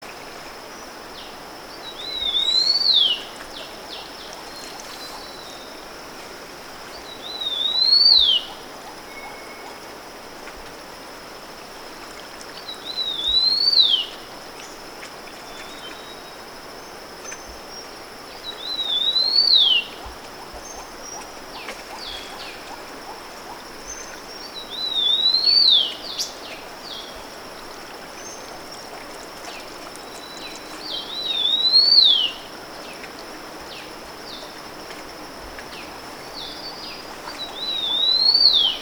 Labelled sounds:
Sunda Bush Warbler (Horornis vulcanius)
- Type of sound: song
- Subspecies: oreophilus
- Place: Mount Kinabalu, Bukit Ular trail, Sabah, Borneo, Malaysia
- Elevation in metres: 1900
- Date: 2010-09-20